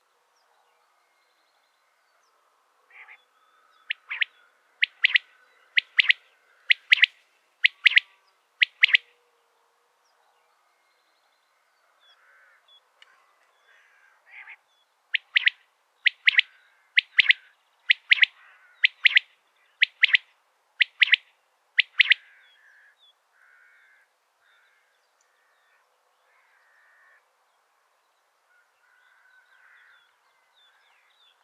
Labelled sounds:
Common Quail (Coturnix coturnix)
- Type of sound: song
- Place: Pecq, Hainaut, Wallonie, Belgium
- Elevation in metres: 30
- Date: 2019-07-19 09:00